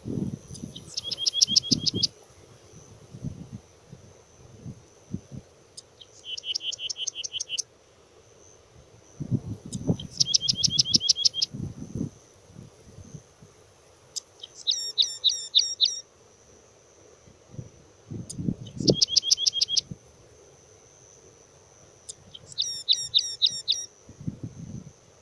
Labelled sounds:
Grass Wren (Cistothorus platensis)
- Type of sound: song